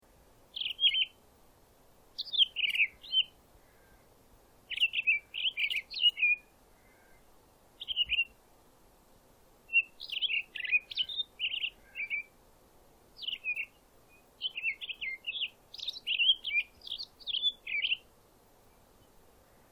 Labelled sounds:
Townsend's Solitaire (Myadestes townsendi)
- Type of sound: song
- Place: Cebolla Mesa campground, Taos county, NM, United States
- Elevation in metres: 2200
- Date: 2016-10-09 09:14
- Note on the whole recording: Edited to reduce some background noise. Pinon-Juniper habitat, at edge of mesa directly above Rio Grande gorge. Bird perched at top of piñon snag about 20 ft. above the ground. Approximately 25 ft. from where the recording was made. The morning was clear and sunny but had a chill